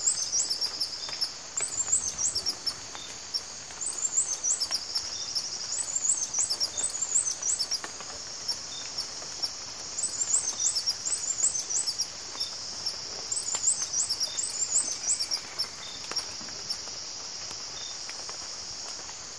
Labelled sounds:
Straight-billed Hermit (Phaethornis bourcieri)
- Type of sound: song